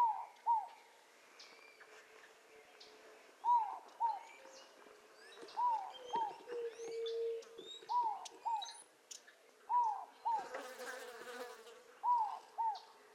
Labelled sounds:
Inca Dove (Columbina inca)